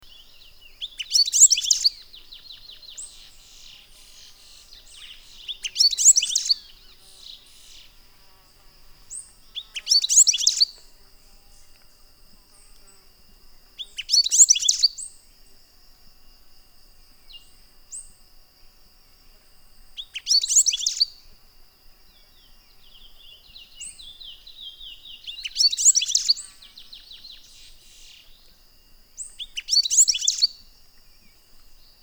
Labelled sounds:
Plumbeous Euphonia (Euphonia plumbea)
- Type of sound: song
- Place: Mitu, Vaupes, Colombia
- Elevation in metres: 190
- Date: 2011-06-12 06:50
- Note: song from a male bird in response to playback